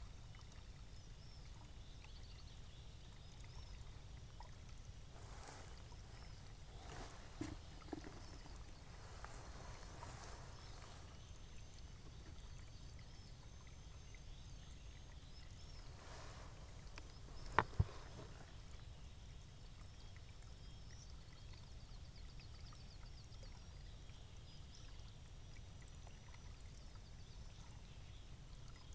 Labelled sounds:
Taiwan Fulvetta (Fulvetta formosana)
- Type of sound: song
- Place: Taiwan, Taichung City
- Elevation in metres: 3200
- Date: 2020-05-31 05:30